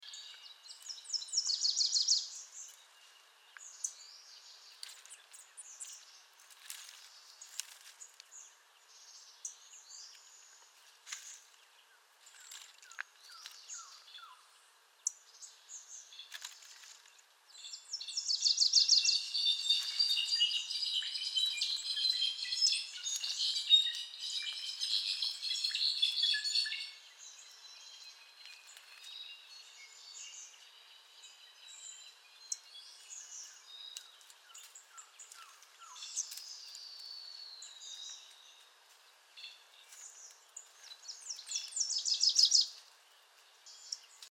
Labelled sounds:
Slate-throated Whitestart (Myioborus miniatus)
- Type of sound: call, song
- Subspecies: miniatus
- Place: Reserva de la Chara Pinta (Tufted Jay Preserve), Sinaloa, Mexico
- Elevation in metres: 2100
- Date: 2019-04-21 09:20